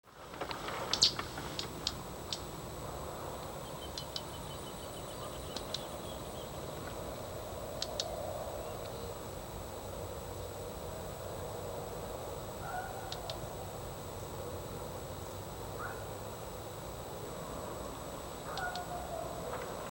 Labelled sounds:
Green Kingfisher (Chloroceryle americana)
- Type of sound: call
- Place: 07001 Arroio Santa Bárbara - Pelotas, Rio Grande do Sul, Brazil
- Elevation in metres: 20
- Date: 2007-06-29 16:48